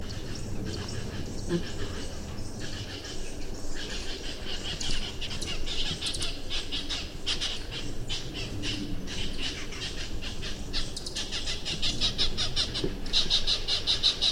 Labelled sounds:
Grey-barred Wren (Campylorhynchus megalopterus)
- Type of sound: call
- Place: San Pablo Etla, Oaxaca, Mexico
- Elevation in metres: 2800
- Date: 2016-12-23 13:00
- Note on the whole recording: WILDTRONICS MONO AMLIFIED DR05